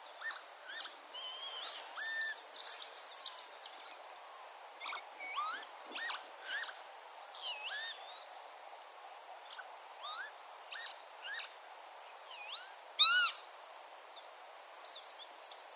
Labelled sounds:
Northern Lapwing (Vanellus vanellus)